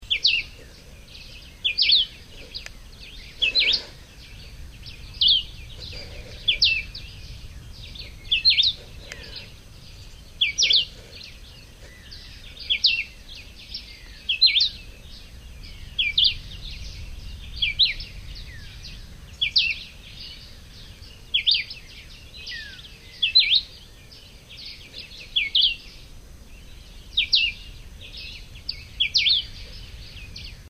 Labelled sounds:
Noronha Vireo (Vireo gracilirostris)
- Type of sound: song
- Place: Golfinho trail, Fernando de Noronha archipelago - PE, Brazil
- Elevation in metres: 60
- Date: 2008-03-11 08:00